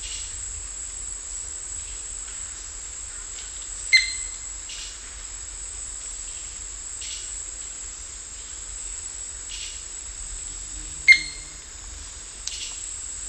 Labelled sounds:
Boat-billed Tody-Tyrant (Hemitriccus josephinae)
- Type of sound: call